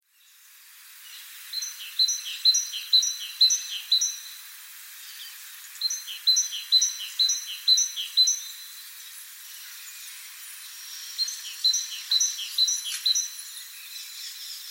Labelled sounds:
Great Tit (Parus major)
- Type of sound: song
- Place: Langgewann, Heidelberg, Baden-Württemberg, DE (49.422, 8.678), Germany
- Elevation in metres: 110
- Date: 2021-03-23 14:42